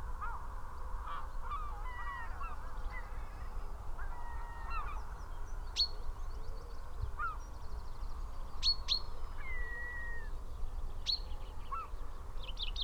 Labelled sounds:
Common Chaffinch (Fringilla coelebs)